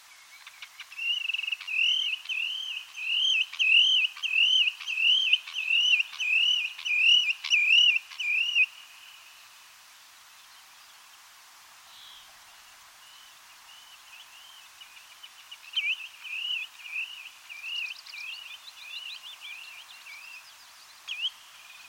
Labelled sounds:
Spotted Redshank (Tringa erythropus)
- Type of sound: call, flight call, song
- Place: Kautokeino, Finnmark, Norway
- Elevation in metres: 300
- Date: 2014-06-07 17:00
- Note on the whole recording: Breeding birds in the vicinity of lake